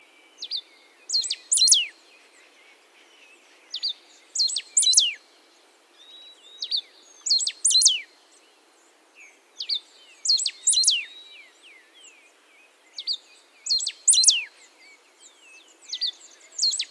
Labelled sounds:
Serra Finch (Embernagra longicauda)
- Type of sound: song
- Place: Caraça Sanctuary Private Reserve, Catas Altas, Minas Gerais, Brazil
- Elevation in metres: 1300
- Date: 2016-09-22 09:30